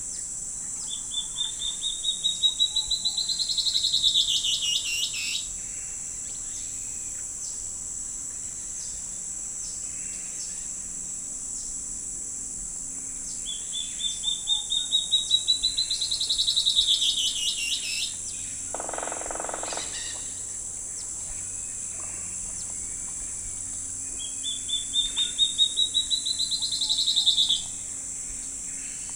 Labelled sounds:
Band-tailed Antbird (Hypocnemoides maculicauda)
- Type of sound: song
- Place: Nauta Caño, Loreto, Loreto, Peru
- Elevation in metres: 100
- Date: 2018-05-05 07:00